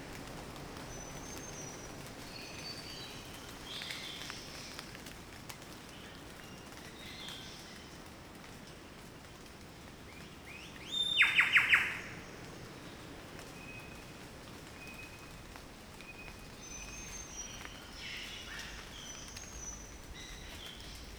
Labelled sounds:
Bower's Shrikethrush (Colluricincla boweri)
- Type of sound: song